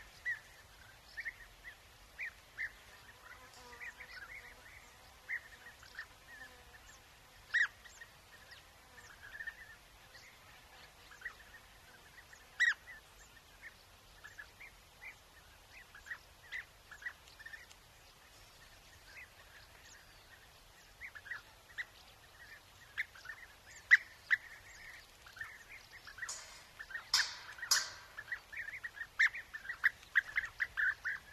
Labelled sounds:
European Bee-eater (Merops apiaster)